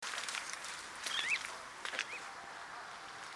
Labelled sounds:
Crested Lark (Galerida cristata)
- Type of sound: call
- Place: Ustowo, policki, Województwo zachodniopomorskie, Poland
- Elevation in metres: 20
- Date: 2017-11-16 12:00